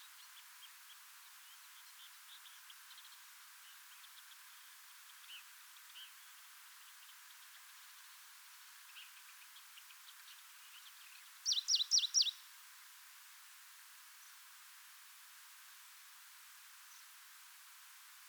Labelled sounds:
Dusky Warbler (Phylloscopus fuscatus)
- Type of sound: song